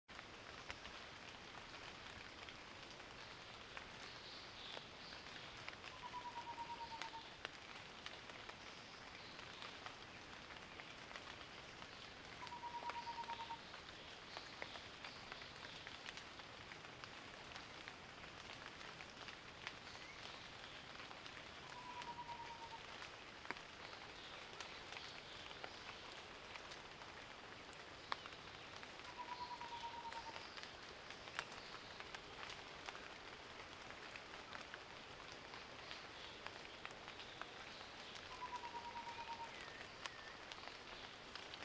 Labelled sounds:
Chestnut-winged Babbler (Cyanoderma erythropterum)
- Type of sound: call
- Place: Mandai Road, Singapore
- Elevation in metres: 30
- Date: 2019-06-22 10:30